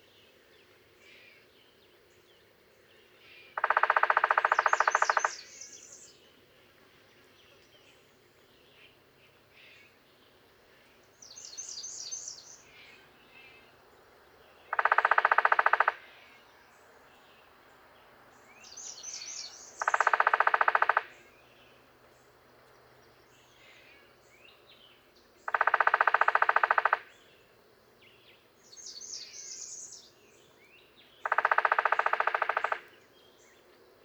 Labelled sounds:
Downy Woodpecker (Dryobates pubescens)
- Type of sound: drumming